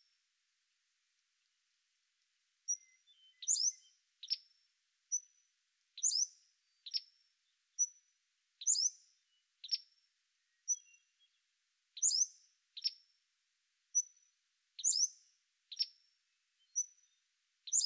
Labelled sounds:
Pacific-slope Flycatcher (Empidonax difficilis)
- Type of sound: song